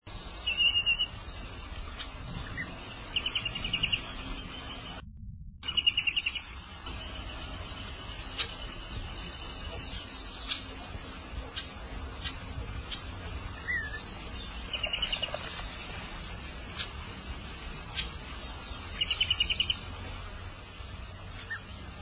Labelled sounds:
Scarlet-headed Blackbird (Amblyramphus holosericeus)
- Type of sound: call, song
- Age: adult
- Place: Dique Luján, Tigre, Provincia de Buenos Aires, Argentina
- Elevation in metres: 0
- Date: 1983-11-27 10:00
- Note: Songs and calls of a blackbird pair. Perched in emergent water plants growing in a deep ditch (Canal La Bellaca)